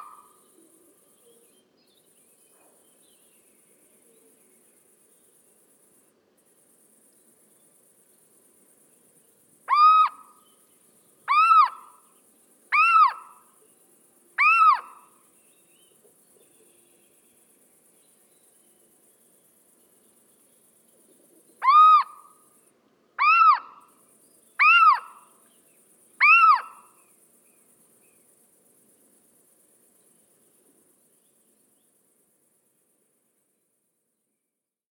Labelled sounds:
Little Owl (Athene noctua)
- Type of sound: song